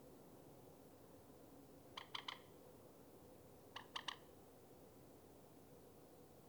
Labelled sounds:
Common Moorhen (Gallinula chloropus)
- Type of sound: flight call
- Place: Arnhem, Arnhem, Gelderland, Netherlands
- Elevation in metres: 10
- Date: 2017-03-27 03:49